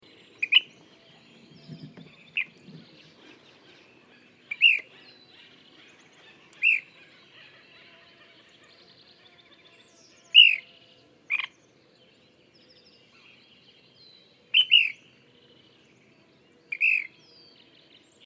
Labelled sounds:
Ash-throated Flycatcher (Myiarchus cinerascens)
- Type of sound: call, song
- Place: Deer Creek Hills (near Sloughhouse), Sacramento County, California, United States
- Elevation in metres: 60
- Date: 2017-05-04 06:00
- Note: Variety of calls (using terminology of Pieplow 2017): ka-brik, pip-breer, breet, chitter and just one brief song element at 11 sec